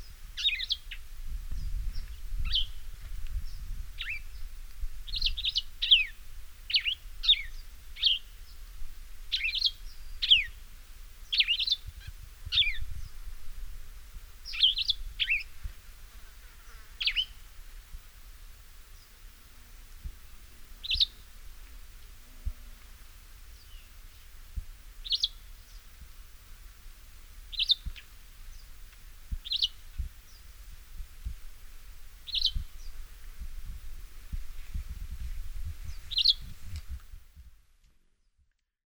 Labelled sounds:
Grey Vireo (Vireo vicinior)
- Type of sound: song